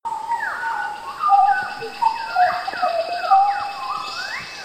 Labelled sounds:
Hooded Butcherbird (Cracticus cassicus)
- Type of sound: call
- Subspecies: cassicus
- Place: Karawari Lodge, East Sepik Province, Papua New Guinea
- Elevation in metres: 50
- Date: 2010-07-18 07:00
- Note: Typical fluty musical calls